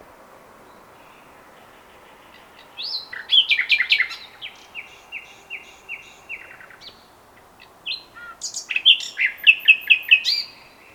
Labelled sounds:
Common Nightingale (Luscinia megarhynchos)
- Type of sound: song
- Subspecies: megarhynchos
- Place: Bornholmer Straße-Pankow, Berlin, Germany
- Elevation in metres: 50
- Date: 2013-04-21 01:08